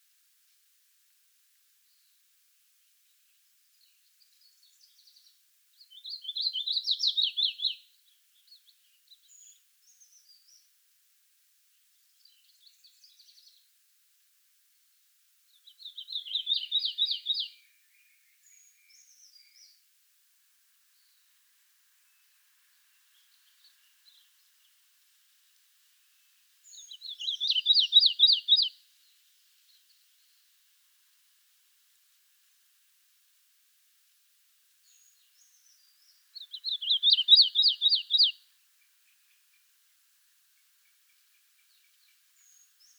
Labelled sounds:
Painted Whitestart (Myioborus pictus)
- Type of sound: song